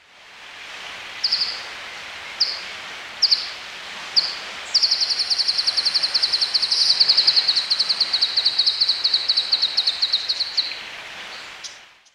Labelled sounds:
New Holland Honeyeater (Phylidonyris novaehollandiae)
- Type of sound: call
- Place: South Bruny, Tasmania, Australia
- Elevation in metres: 0
- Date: 2014-11-19 07:00